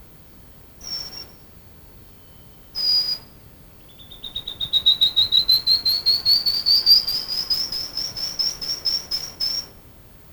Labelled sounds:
Pygmy Cupwing (Pnoepyga pusilla)
- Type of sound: song